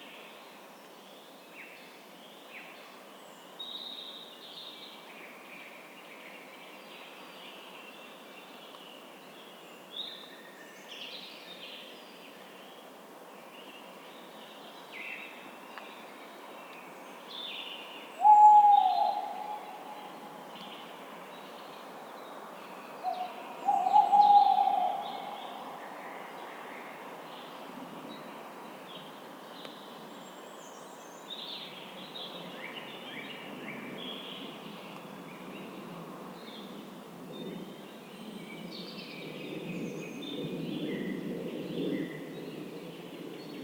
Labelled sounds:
Tawny Owl (Strix aluco)
- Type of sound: song